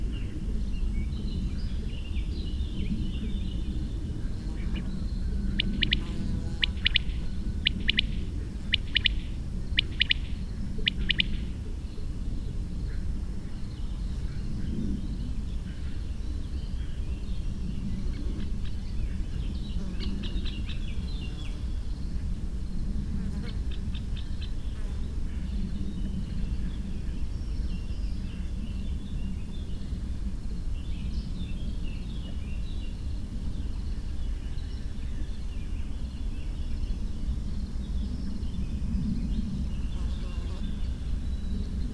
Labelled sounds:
Common Quail (Coturnix coturnix)
- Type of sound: song
- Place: Hauban, Hautes-Pyrénées, Languedoc-Roussillon Midi-Pyrénées, France
- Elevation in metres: 500
- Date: 2016-06-16 07:00
- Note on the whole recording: Recorded with Tascam DR05 and amplified parabole Wildtronics, mono model - Normalized with Audacity - Habitat : open land with low bushes and trees. Close to the bird, around 20 m